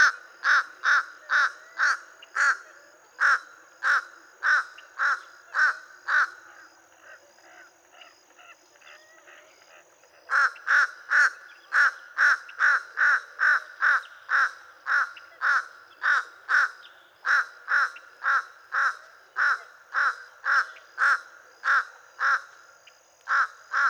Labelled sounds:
Fish Crow (Corvus ossifragus)
- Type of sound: call